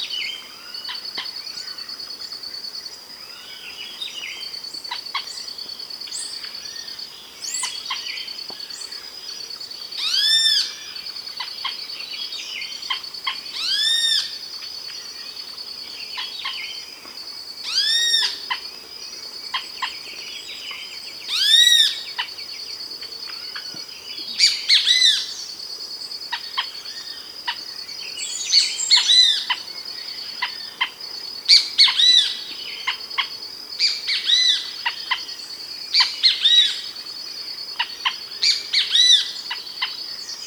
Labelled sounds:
Pinto's Spinetail (Synallaxis infuscata)
- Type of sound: song